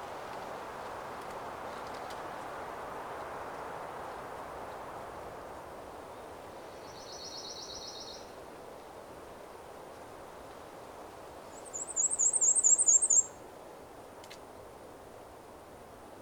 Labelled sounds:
Black-and-white Warbler (Mniotilta varia)
- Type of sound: song